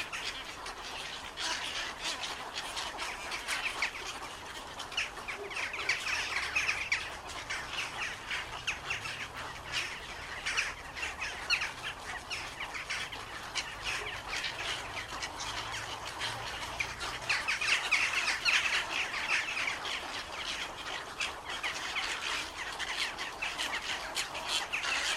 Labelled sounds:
Western Cattle Egret (Bubulcus ibis)
- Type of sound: call